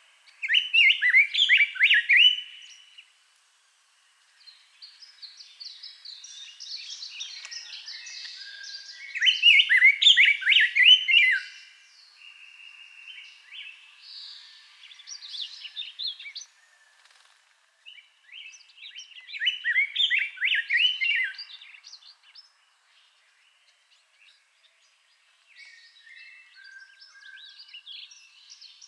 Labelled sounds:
Yellow Grosbeak (Pheucticus chrysopeplus)
- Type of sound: song